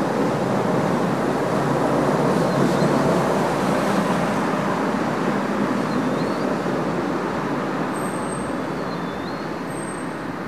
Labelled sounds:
Band-winged Nightjar (Systellura longirostris)
- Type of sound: song